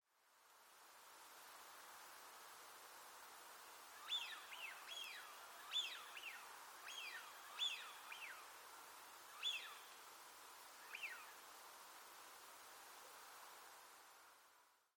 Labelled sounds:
Eurasian Wigeon (Mareca penelope)
- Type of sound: song
- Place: Gmina Goczałkowice-Zdrój (near Frelichów), Powiat cieszyński, Śląskie, Poland
- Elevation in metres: 260
- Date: 2021-02-24 07:00